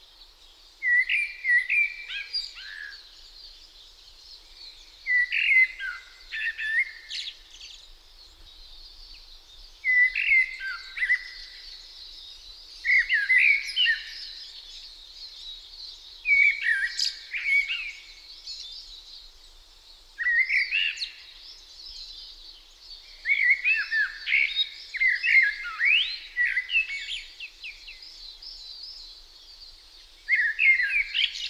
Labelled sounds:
Common Blackbird (Turdus merula)
- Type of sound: song